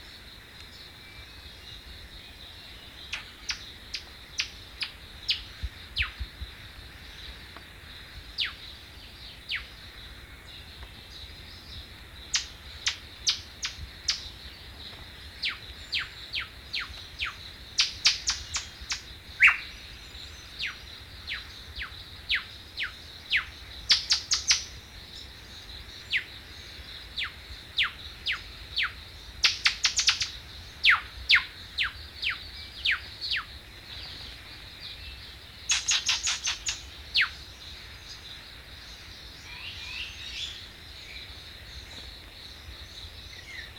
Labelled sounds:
Oriole Whistler (Pachycephala orioloides)
- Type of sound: song